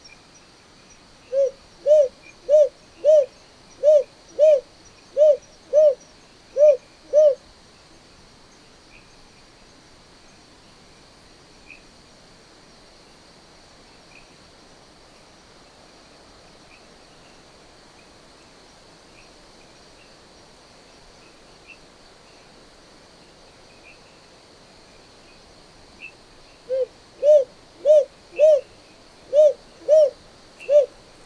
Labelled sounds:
Northern Boobook (Ninox japonica)
- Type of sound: song